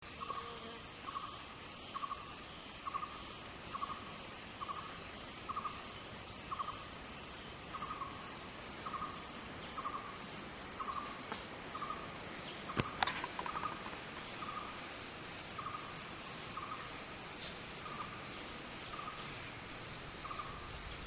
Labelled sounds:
Blue-throated Barbet (Psilopogon asiaticus)
- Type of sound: song
- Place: Tatkon, Yamethin, Naypyidaw Union Territory, Myanmar
- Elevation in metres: 440
- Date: 2015-10-26 08:00